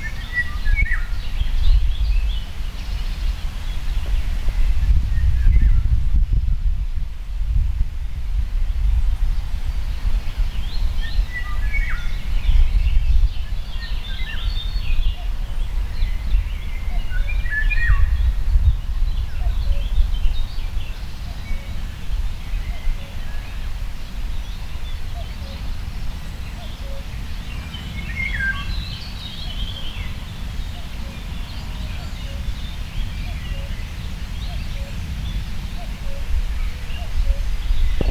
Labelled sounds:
Eurasian Golden Oriole (Oriolus oriolus)
- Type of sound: song